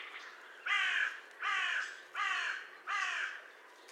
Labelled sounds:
Carrion Crow (Corvus corone)
- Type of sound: call
- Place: Bernissart, Hainaut, Wallonie, Belgium
- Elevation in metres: 20
- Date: 2021-03-07 08:05